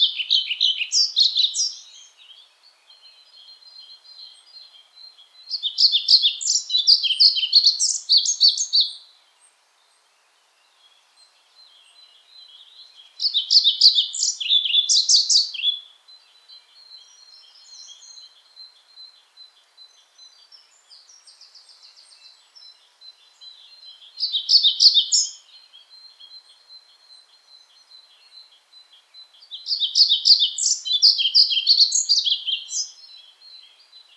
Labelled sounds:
European Pied Flycatcher (Ficedula hypoleuca)
- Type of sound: song